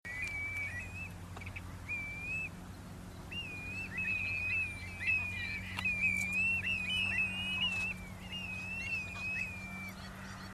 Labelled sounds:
Grey Plover (Pluvialis squatarola)
- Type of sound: call
- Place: PN Ria Formosa--salinas do Ramalhete (near Faro), Faro, Faro, Portugal
- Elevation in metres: 0
- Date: 2018-08-27 18:51